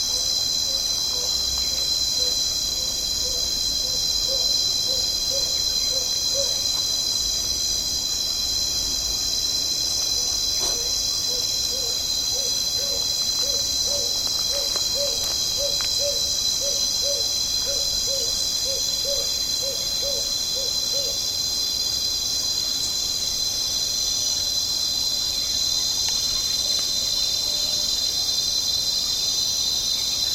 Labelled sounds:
Narina Trogon (Apaloderma narina)
- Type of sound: song